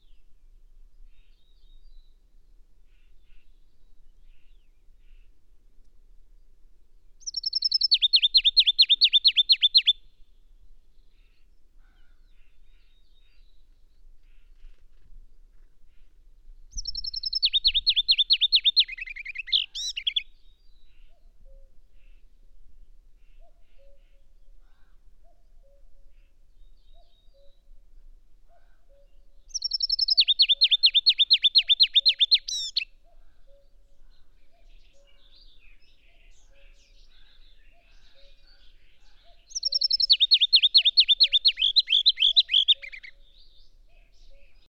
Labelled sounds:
Taiga Flycatcher (Ficedula albicilla)
- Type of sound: song